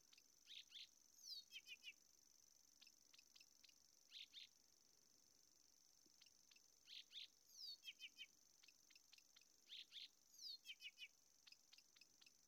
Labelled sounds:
Blyth's Reed Warbler (Acrocephalus dumetorum)
- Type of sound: song